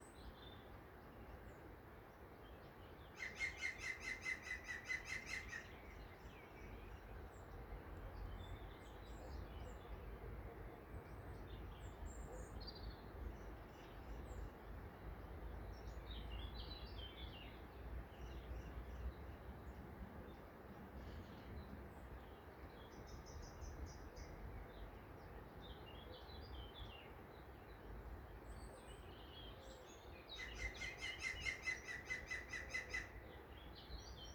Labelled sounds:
European Green Woodpecker (Picus viridis)
- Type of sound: call
- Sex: male
- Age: adult
- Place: San Giovanni in Fiore, Provincia di Cosenza, Calabria, Italy
- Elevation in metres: 950
- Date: 2021-03-20 14:45